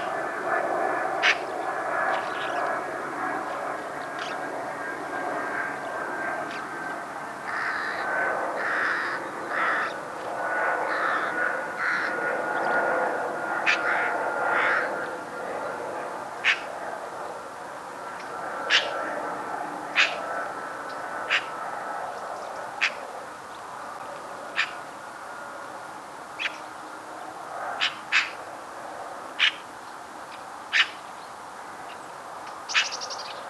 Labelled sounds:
Eurasian Magpie (Pica pica)
- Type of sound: call